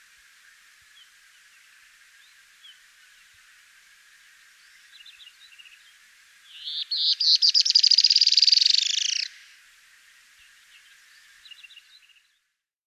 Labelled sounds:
Line-fronted Canastero (Asthenes urubambensis)
- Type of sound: song